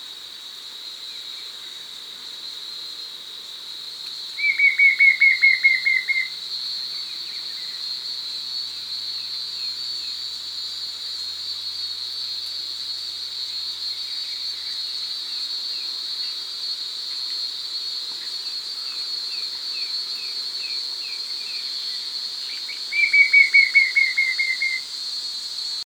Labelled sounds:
White-shouldered Fire-eye (Pyriglena leucoptera)
- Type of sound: song